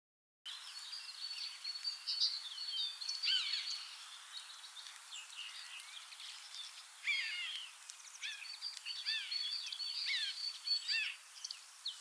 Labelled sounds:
Eurasian Jay (Garrulus glandarius)
- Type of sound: alarm call, call, imitation, mimicry/imitation
- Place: Hagenheim/Hofstetten, Landsberg am Lech, Oberbayern, Bayern, Germany
- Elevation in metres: 700
- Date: 2020-02-22 11:08